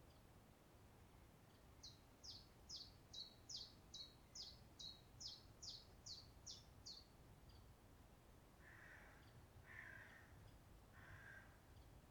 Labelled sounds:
Common Chiffchaff (Phylloscopus collybita)